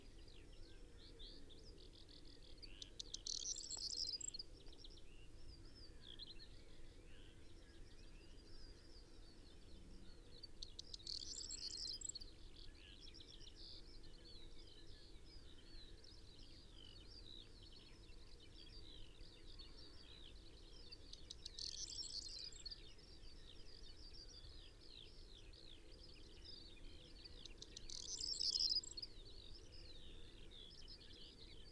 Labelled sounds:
Corn Bunting (Emberiza calandra)
- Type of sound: song
- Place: Ryedale District (near Helperthorpe), North Yorkshire, England, United Kingdom
- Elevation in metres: 90
- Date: 2019-06-02 05:09